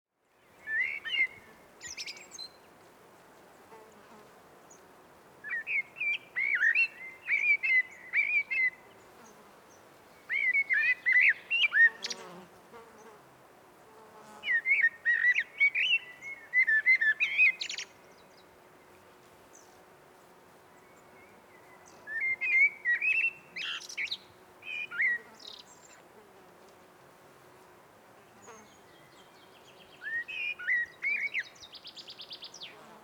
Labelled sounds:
Common Blackbird (Turdus merula)
- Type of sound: song
- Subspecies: aterrimus
- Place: Tovidarreh, Mazandaran Province, Iran
- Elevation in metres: 1400
- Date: 2022-04-20 11:00